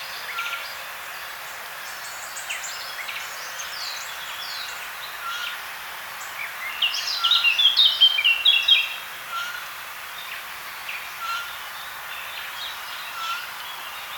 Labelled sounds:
Eurasian Jay (Garrulus glandarius)
- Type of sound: imitation, mimicry/imitation
- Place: Zagreb, City of Zagreb, Croatia
- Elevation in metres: 110
- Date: 2022-04-21 09:13